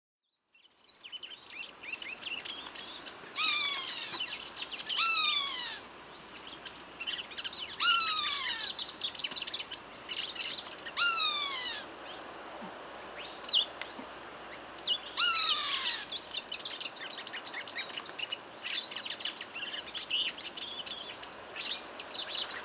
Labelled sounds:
Stripe-cheeked Woodpecker (Piculus callopterus)